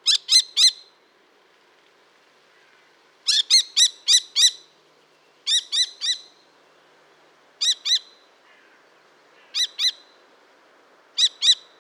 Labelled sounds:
Common Kestrel (Falco tinnunculus)
- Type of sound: alarm call